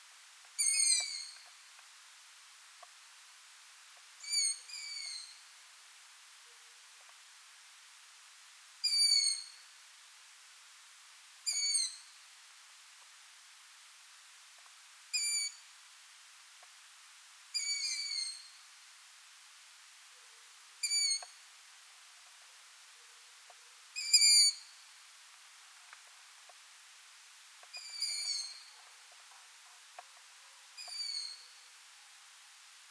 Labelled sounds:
Long-eared Owl (Asio otus)
- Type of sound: begging call
- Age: juvenile
- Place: Oberhavel (near Stechlin), Brandenburg, Germany
- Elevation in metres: 70
- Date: 1996-07-07 22:21
- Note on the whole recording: Sony TCD-D7 + 40cm-parabola; same ind. as in XC603784; they are high in pine trees; at least 3 ind. sometimes in duett call; some handling noise when cahnging the direction of the parabola; loudness is not suitable to distinguish the indiviums; wav: 48kHz, 16bit; mp3: 320kBps; Filter: HP 1000Hz 24dB no NR